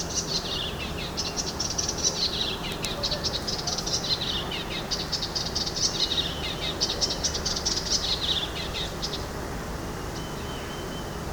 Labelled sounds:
Western Olivaceous Warbler (Iduna opaca)
- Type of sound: song